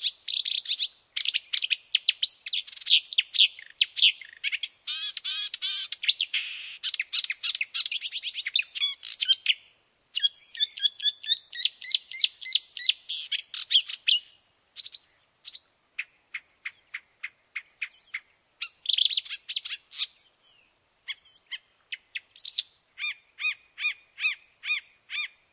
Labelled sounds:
Marsh Warbler (Acrocephalus palustris)